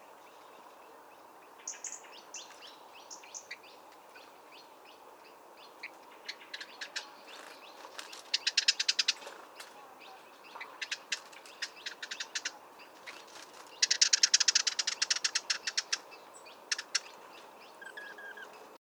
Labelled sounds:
Sardinian Warbler (Curruca melanocephala)
- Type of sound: call